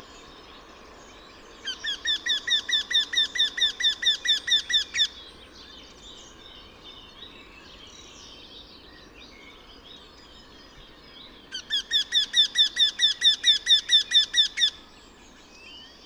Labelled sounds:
Eurasian Wryneck (Jynx torquilla)
- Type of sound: song
- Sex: male
- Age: adult
- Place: Neckartailfingen, Ziegelhalde, Stuttgart, Baden-Württemberg, Germany
- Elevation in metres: 320
- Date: 2023-04-30 8:00